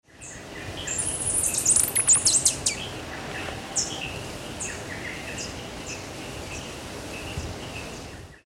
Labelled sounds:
Tyrian Metaltail (Metallura tyrianthina)
- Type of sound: flight call
- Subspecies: tyrianthina
- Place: Azuay: Cañayacu 7 km NNE Chaucha, Ecuador
- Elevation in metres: 3100
- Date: 1995-02-10 6:31